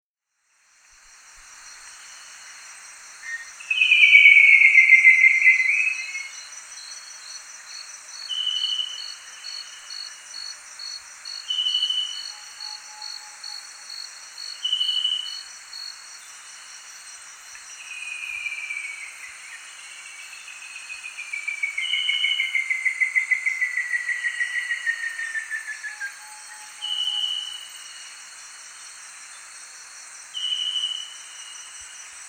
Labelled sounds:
Elegant Woodcreeper (Xiphorhynchus elegans)